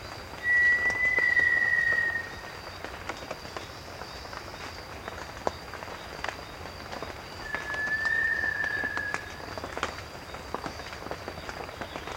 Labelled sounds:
Little Tinamou (Crypturellus soui)
- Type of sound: song